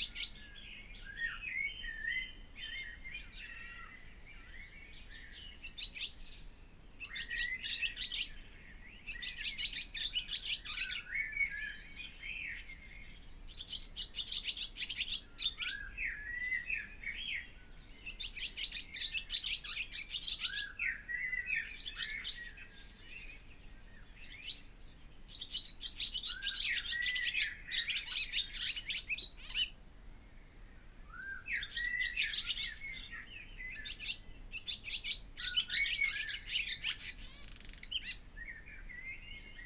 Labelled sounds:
Barn Swallow (Hirundo rustica)
- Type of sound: song